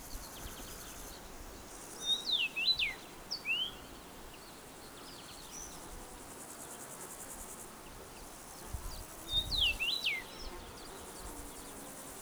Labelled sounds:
Common Rosefinch (Carpodacus erythrinus)
- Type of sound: song